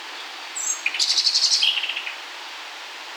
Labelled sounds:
Common Blackbird (Turdus merula)
- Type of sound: call
- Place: Gemeinde Schlins (near Schlins), Feldkirch, Vorarlberg, Austria
- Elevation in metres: 550
- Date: 2021-05-30 09:30
- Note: from unattended recording, mic under an oak tree with ivy (berries), garden at forest edge